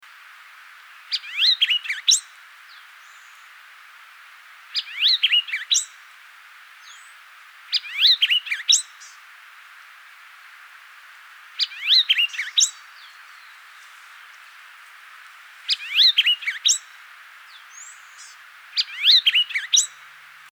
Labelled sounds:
Slaty Vireo (Vireo brevipennis)
- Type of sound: song
- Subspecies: browni
- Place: Carretera 175/Tuxtepec-Oaxaca--Km 200-205, Oaxaca, Mexico
- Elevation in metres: 1900
- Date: 2015-03-31 09:59
- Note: Same individual(s) as XC351111, XC351113, XC351114